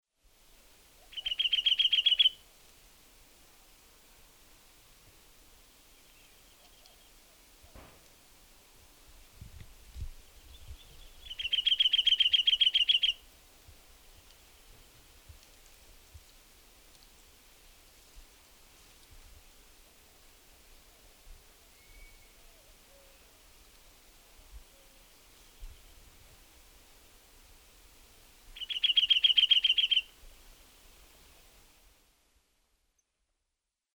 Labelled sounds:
Bridled Titmouse (Baeolophus wollweberi)
- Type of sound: song
- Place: Cochise Stronghold, Dragoon Mountains, Cochise County, Arizona, United States
- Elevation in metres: 1500
- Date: 2017-04-07 09:14
- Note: Singing while foraging in a low oak on a slope adjacent to canyon bottom riparian forest